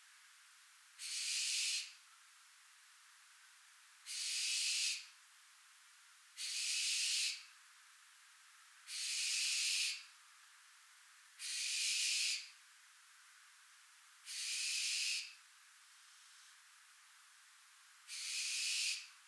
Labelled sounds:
Western Barn Owl (Tyto alba)